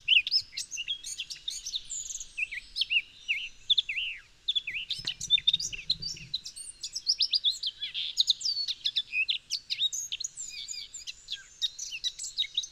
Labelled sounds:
Eurasian Blackcap (Sylvia atricapilla)
- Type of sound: song
- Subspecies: atricapilla
- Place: Bonrepos, Hautes-Pyrénées, Occitanie, France
- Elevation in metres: 500
- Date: 2019-05-20 08:00
- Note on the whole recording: wildtronics mono amplified tascam dr05 oak forest between crops. Atypical song very long. It is not the complet song, I start recording after the beginning of the song, and the recording last 1min 15 seg